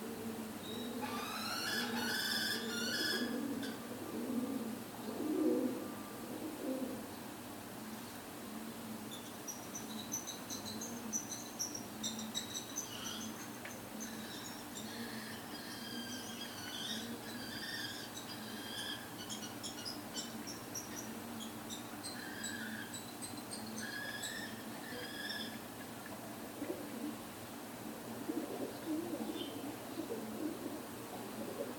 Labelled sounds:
Common Kestrel (Falco tinnunculus)
- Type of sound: call
- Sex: female, male
- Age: adult
- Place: Córdoba, Córdoba, Andalucía, Spain
- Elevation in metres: 130
- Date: 2022-04-08
- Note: grabación recogida en zona de edificios urbanos. este territorio de cernícalo vulgar lleva varios años ocupado e incluso la pareja suele usar el mismo lugar de anidación